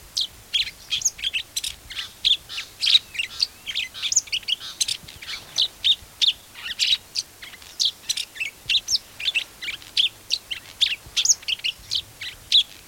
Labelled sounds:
Yellow-throated Sparrow (Gymnoris xanthocollis)
- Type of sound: song
- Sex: male
- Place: Shreenagar Rural, Bharatpur, Rajasthan, India
- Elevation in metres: 180
- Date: 1986-02-12 11:55
- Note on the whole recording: One male singing next to nest in acacia tree. In open thorn-scrub/acacia area southwest of the temple